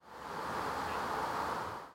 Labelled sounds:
Gadwall (Mareca strepera)
- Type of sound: flight call, nocturnal flight call
- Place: Arrondissement Halle-Vilvoorde (near Linkebeek), Vlaams-Brabant, Vlaams Gewest, Belgium
- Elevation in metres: 40
- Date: 2023-04-08 23:10